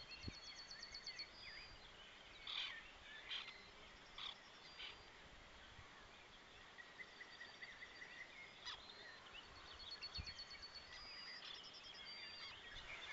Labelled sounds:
White-winged Tern (Chlidonias leucopterus)
- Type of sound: flight call